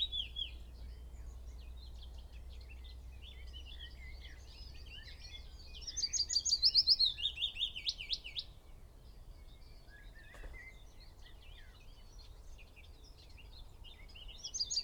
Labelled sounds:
Willow Warbler (Phylloscopus trochilus)
- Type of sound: song